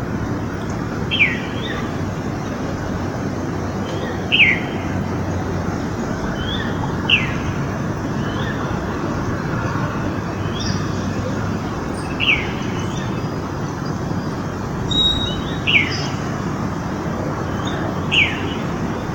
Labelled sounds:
Tropical Mockingbird (Mimus gilvus)
- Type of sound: call